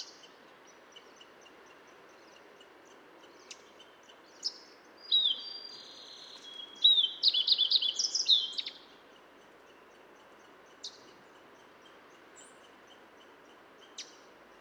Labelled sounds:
Sooty Fox Sparrow (Passerella unalaschcensis)
- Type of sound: song